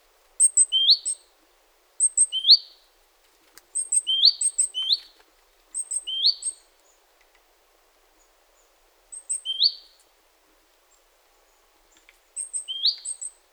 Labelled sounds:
Great Tit (Parus major)